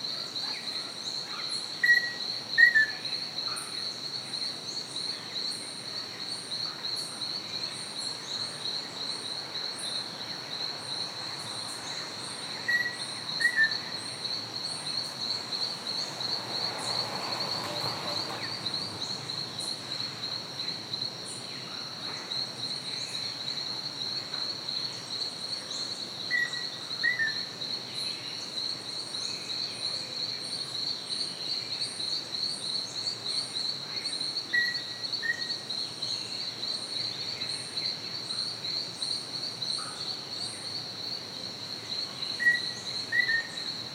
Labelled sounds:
Black-faced Antthrush (Formicarius analis)
- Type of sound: song